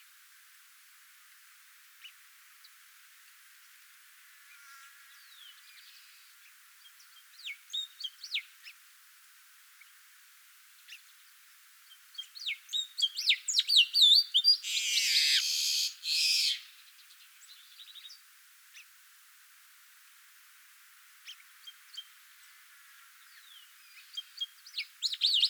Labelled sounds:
Long-tailed Meadowlark (Leistes loyca)